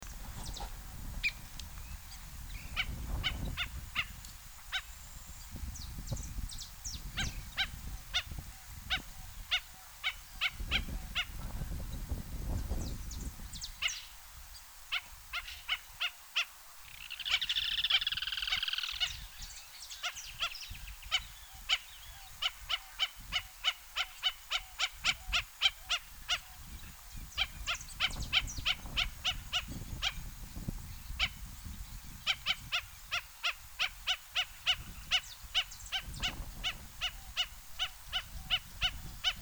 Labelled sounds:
White-backed Stilt (Himantopus melanurus)
- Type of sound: alarm call
- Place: Parque Estadual da Lagoa do Açu, Campos dos Goytacazes, Rio de Janeiro, Brazil
- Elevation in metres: 0
- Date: 2018-12-09 08:31